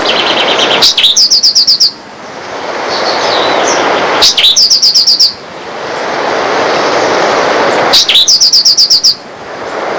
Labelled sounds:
San Andres Vireo (Vireo caribaeus)
- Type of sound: song
- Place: San Andres Island, Colombia
- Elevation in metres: 0
- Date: 2004-07-12